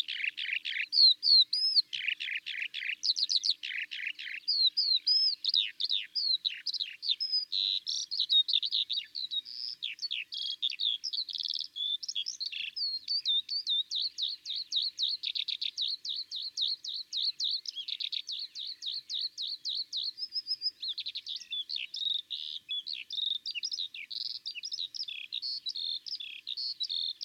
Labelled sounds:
Eurasian Skylark (Alauda arvensis)
- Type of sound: song